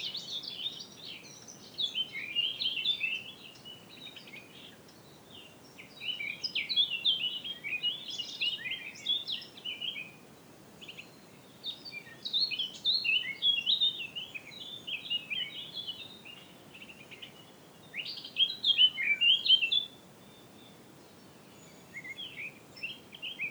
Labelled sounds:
Eurasian Blackcap (Sylvia atricapilla)
- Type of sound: song